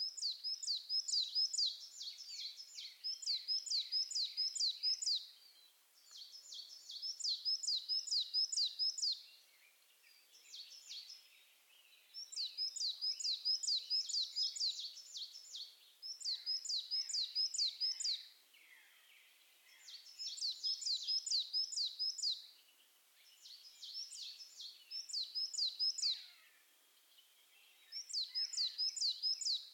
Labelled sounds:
Coal Tit (Periparus ater)
- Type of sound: song